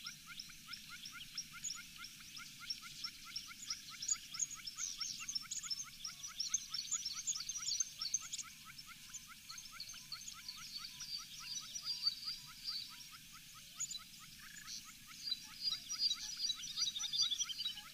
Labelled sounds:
Yellow Penduline Tit (Anthoscopus parvulus)
- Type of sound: song